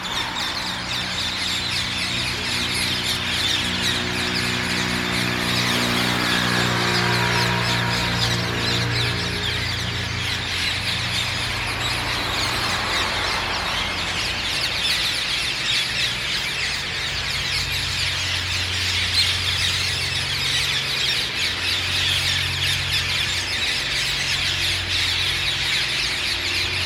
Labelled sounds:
Rose-ringed Parakeet (Psittacula krameri)
- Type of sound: call
- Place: Arrondissement Antwerpen (near Antwerpen), Antwerpen, Vlaams Gewest, Belgium
- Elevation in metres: 10
- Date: 2021-01-06